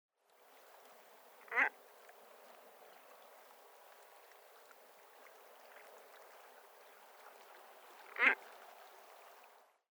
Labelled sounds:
White-faced Ibis (Plegadis chihi)
- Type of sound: call
- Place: Anahuac National Wildlife Refuge, Texas, United States
- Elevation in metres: 0
- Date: 2012-02-02 15:24
- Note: in feeding flock